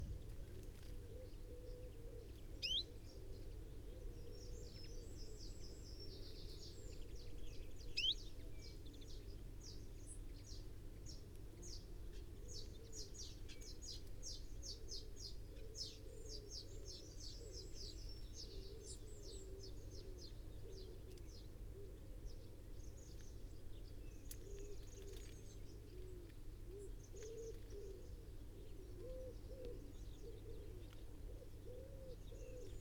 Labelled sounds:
Common Chiffchaff (Phylloscopus collybita)
- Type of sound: call
- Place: Ryedale District (near Helperthorpe), North Yorkshire, England, United Kingdom
- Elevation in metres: 80
- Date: 2016-07-17 06:28